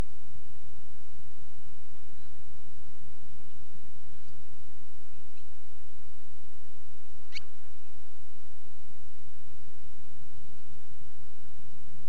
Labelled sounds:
Barn Swallow (Hirundo rustica)
- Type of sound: flight call
- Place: Ladys Island Chruch (near Our lady's Island), Wexford, County Wexford, Ireland
- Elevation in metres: 10
- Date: 2022-06-21 07:00